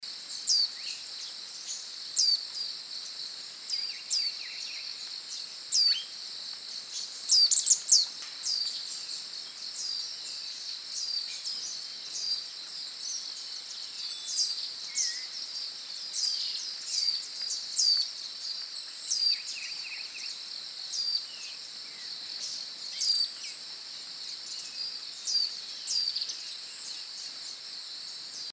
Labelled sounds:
Warbling White-eye (Zosterops japonicus)
- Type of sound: call
- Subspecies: vulcani
- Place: New Bataan, Compostela Valley, Davao Region, Philippines
- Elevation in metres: 1100
- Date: 2020-02-15 07:24